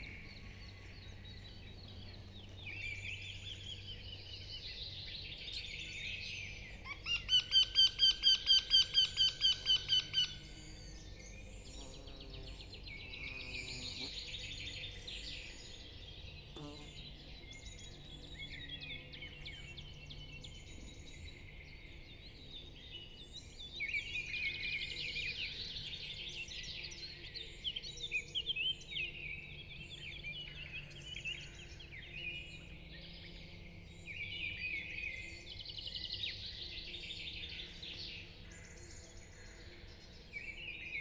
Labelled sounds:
Eurasian Wryneck (Jynx torquilla)
- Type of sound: song